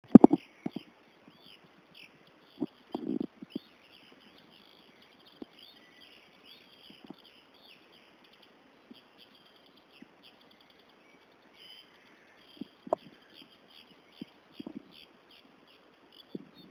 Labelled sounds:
Eurasian Skylark (Alauda arvensis)
- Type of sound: song
- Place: Görlitz (near Gablenz), Dresden, Sachsen, Germany
- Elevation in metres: 130
- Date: 2015-05-23 10:00